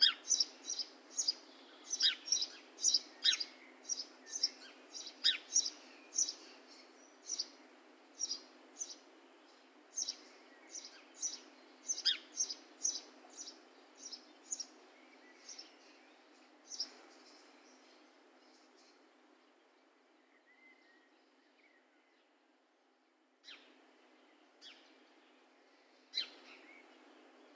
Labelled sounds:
House Sparrow (Passer domesticus)